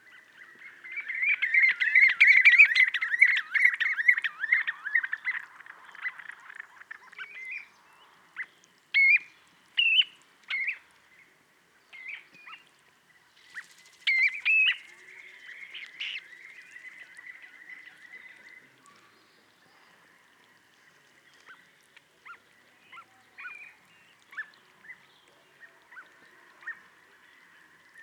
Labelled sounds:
Common Ringed Plover (Charadrius hiaticula)
- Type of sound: alarm call, call, flight call, song
- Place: Dragey-Ronthon, Manche, Normandy, France
- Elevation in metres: 10
- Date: 2019-08-24 22:00